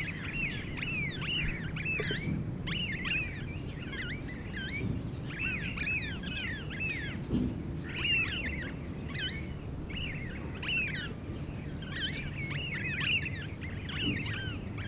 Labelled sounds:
Grey Hypocolius (Hypocolius ampelinus)
- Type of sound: call